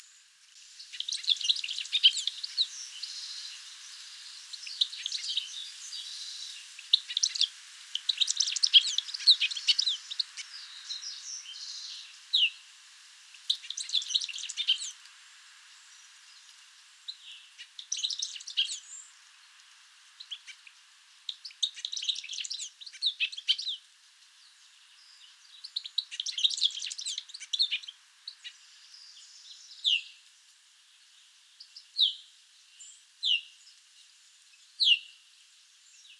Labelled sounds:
Elegant Euphonia (Chlorophonia elegantissima)
- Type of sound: call, song
- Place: Parque las maravillas, Topilejo, Mexico
- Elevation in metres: 2900
- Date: 2019-02-18 10:00